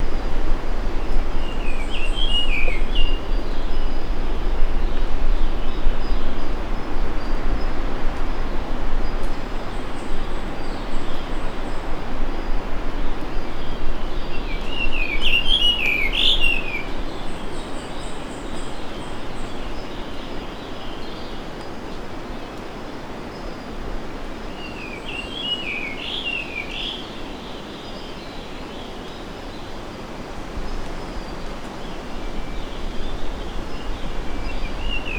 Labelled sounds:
Forest Rock Thrush (Monticola sharpei)
- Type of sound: song
- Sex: male
- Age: adult
- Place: Amber Mountain National Park, Madagascar
- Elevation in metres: 1100
- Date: 2020-10-20 17:35